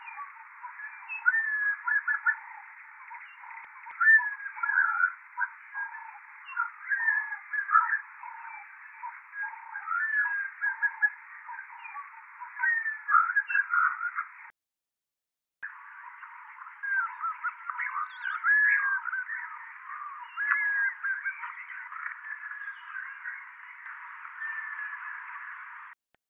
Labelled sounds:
Eastern Chanting Goshawk (Melierax poliopterus)
- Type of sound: flight call
- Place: Ngorongoro, Arusha Region, Tanzania
- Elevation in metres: 1500
- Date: 2018-06-12 06:30
- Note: In front of our lodge at sunrise. Like XC397662 or XC510246 Melierax poliopterus? Thank you for advises. Bernard Id confirmation by Isaac Kilusu